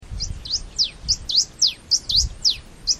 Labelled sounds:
Black-and-rufous Warbling Finch (Poospiza nigrorufa)
- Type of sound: song
- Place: Banhado do Maçarico region, Rio Grande, Rio Grande do Sul, Brazil
- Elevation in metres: 3
- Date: 2011-12-13 09:00
- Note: After playback; in bushes in grassland-wetland mosaic